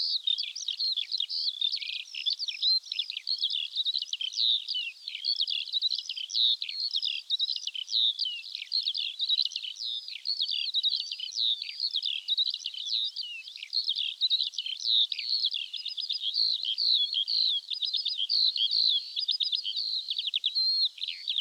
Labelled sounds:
Eurasian Skylark (Alauda arvensis)
- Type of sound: song